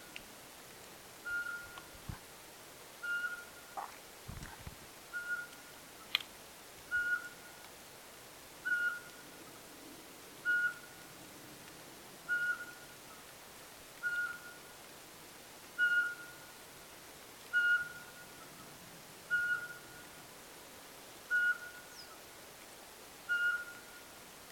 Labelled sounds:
Eurasian Pygmy Owl (Glaucidium passerinum)
- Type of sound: song